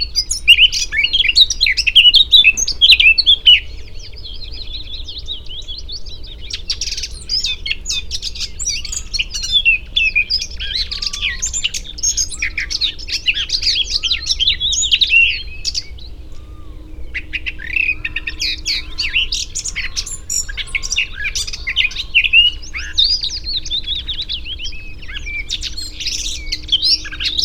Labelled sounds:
Eurasian Blackcap (Sylvia atricapilla)
- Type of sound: song